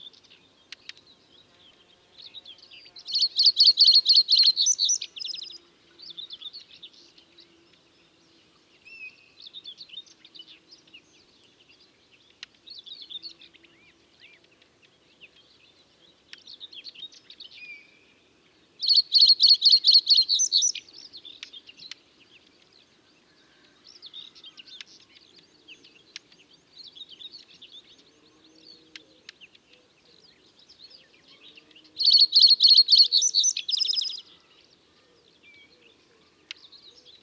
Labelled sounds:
Common Reed Bunting (Emberiza schoeniclus)
- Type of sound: song
- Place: Penderi, Valles pagasts, Latvia
- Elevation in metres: 40
- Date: 2005-07-12 06:15